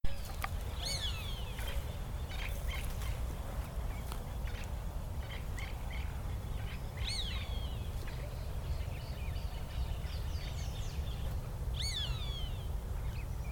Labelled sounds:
Roadside Hawk (Rupornis magnirostris)
- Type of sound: song
- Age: adult
- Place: Sede campestre da ADUFG, Hidrolândia, Goiás, Brazil
- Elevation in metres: 750
- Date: 2023-06-24 8:25
- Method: in the hand